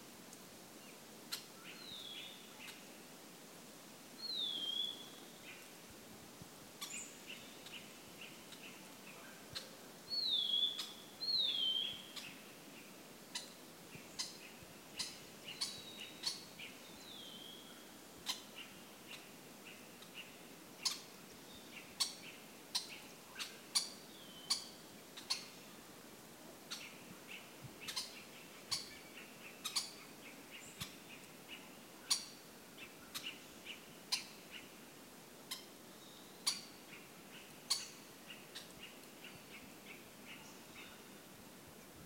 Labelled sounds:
Streaked Flycatcher (Myiodynastes maculatus)
- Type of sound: call